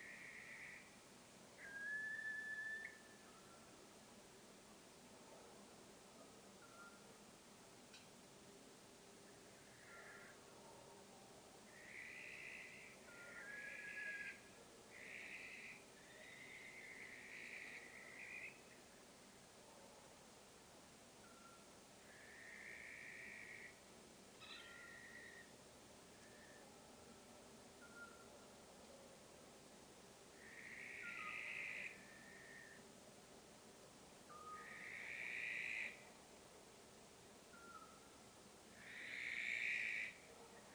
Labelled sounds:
Western Barn Owl (Tyto alba)
- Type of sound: call